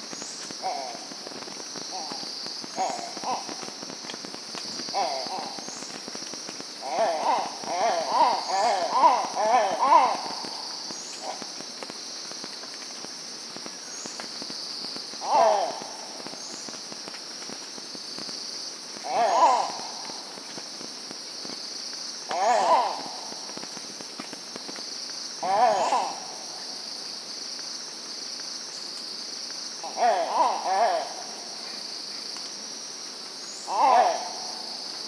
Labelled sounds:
Rufous Hornbill (Buceros hydrocorax)
- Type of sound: call